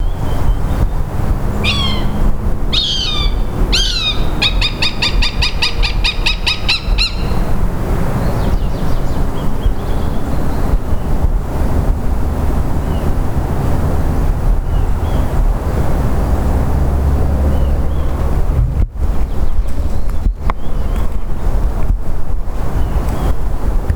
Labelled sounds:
Cooper's Hawk (Accipiter cooperii)
- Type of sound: alarm call, call
- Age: juvenile
- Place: Delta County Airport (near Escanaba), Delta County, Michigan, United States
- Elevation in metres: 180
- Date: 2023-08-07 07:30
- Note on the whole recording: Unmodified recording of the same bird as on XC822676; see it for details about habitat, bird's plumage and behavior. This recording was made a few minutes earlier than XC822676 when it screamed before the bark series. Possibly screams are more energy-demanding than squeals and so a juvenile might tire after a few, and squeal instead of screaming